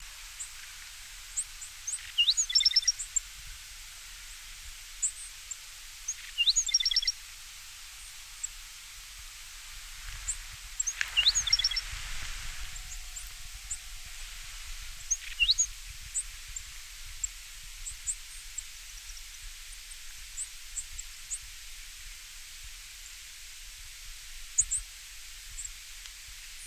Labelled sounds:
Black-throated Sparrow (Amphispiza bilineata)